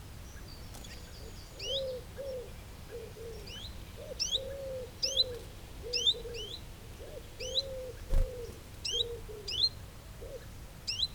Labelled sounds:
Common Chiffchaff (Phylloscopus collybita)
- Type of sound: call